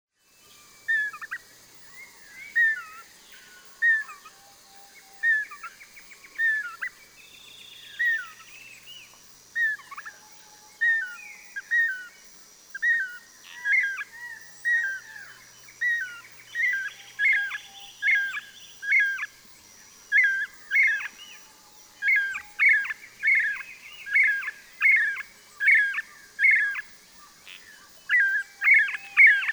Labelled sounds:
White-fronted Nunbird (Monasa morphoeus)
- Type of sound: song
- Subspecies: peruana
- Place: Yasuní Research Station, Parque Nacional Yasuní, Orellana, Ecuador
- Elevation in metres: 280
- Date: 2011-01-13 9:00